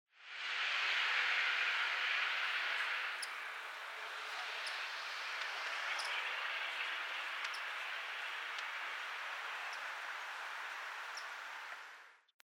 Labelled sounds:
Rivoli's Hummingbird (Eugenes fulgens)
- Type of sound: call
- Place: San Jose del Pacifico, Oaxaca, Mexico
- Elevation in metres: 2600
- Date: 2018-12-16 08:30
- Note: Natural calls from a male as it flew from feeder to a perch about 4m up in conifers around lodge buildings